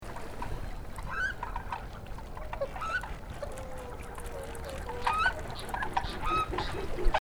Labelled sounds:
Tundra Swan (Cygnus columbianus)
- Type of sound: flight call
- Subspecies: bewickii
- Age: juvenile
- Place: Stroud District, Gloucestershire, England, United Kingdom
- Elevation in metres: 10
- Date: 2021-12-22 10:00
- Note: Series of four flight calls from juvenile accompanied by its parents; calls sound thinner and higher than those of adults